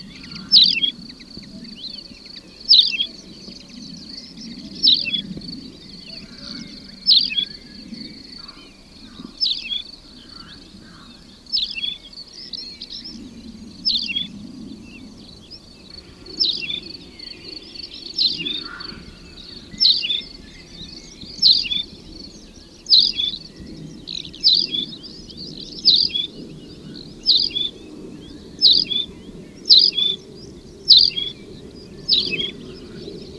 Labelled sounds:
Tawny Pipit (Anthus campestris)
- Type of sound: song
- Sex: male
- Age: adult
- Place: Arrondissement de Mont-de-Marsan (near Arx), Landes, Nouvelle-Aquitaine, France
- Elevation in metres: 140
- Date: 2022-04-28 11:30